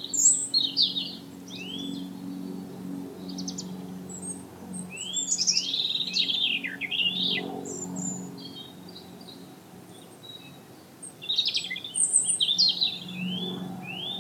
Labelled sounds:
European Robin (Erithacus rubecula)